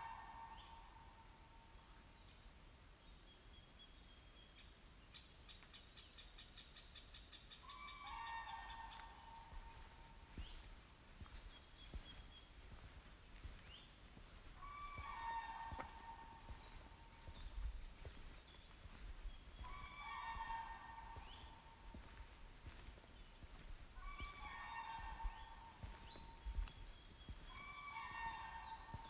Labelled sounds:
Common Crane (Grus grus)
- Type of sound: duet